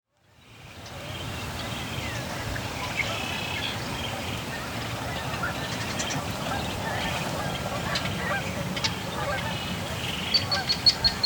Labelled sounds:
Canada Goose (Branta canadensis)
- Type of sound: flight call
- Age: adult
- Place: Monte Vista NWR, Rio Grande Co., Colorado, United States
- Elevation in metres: 2300
- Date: 2022-07-22 20:34
- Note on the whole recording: 26 individuals flying around